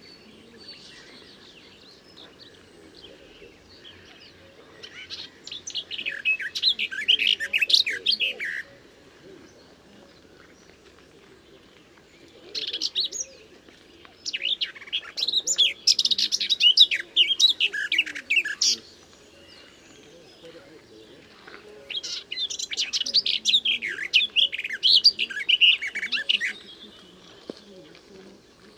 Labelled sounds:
Garden Warbler (Sylvia borin)
- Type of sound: song